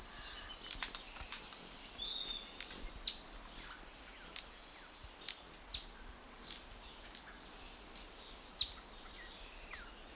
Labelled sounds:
Versicolored Emerald (Chrysuronia versicolor)
- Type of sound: flight call
- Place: Joinville, Santa Catarina, Brazil
- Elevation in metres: 20
- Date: 2016-09-26 07:49